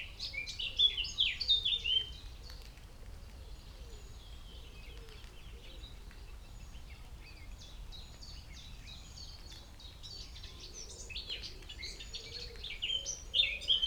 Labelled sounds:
Eurasian Blackcap (Sylvia atricapilla)
- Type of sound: song